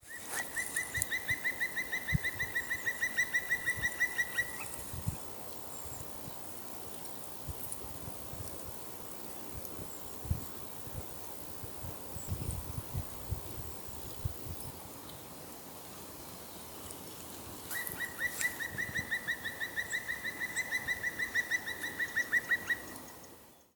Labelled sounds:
Black Woodpecker (Dryocopus martius)
- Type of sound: song
- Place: Clairière des Bonniers (Forêt de Soignes), Belgium
- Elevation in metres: 120
- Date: 2014-03-23 16:48